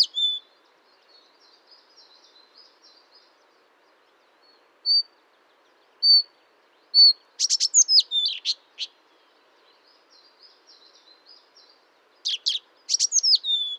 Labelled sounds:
Blyth's Reed Warbler (Acrocephalus dumetorum)
- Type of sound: song